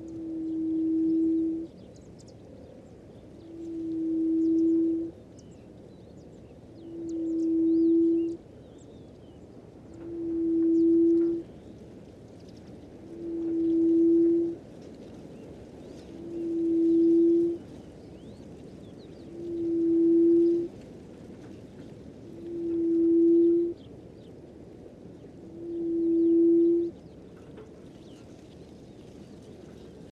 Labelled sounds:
Common Buttonquail (Turnix sylvaticus)
- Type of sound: song